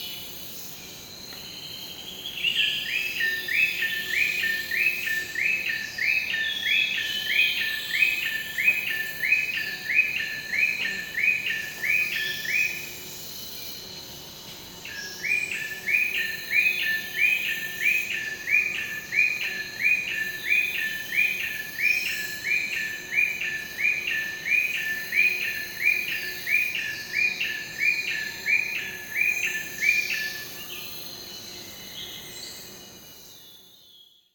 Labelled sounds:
Rufous-tailed Tailorbird (Orthotomus sericeus)
- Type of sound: song